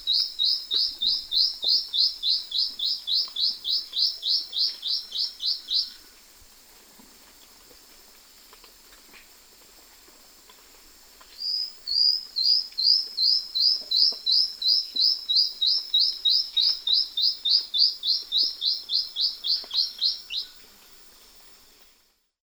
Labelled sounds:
Plain-throated Antwren (Isleria hauxwelli)
- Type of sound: song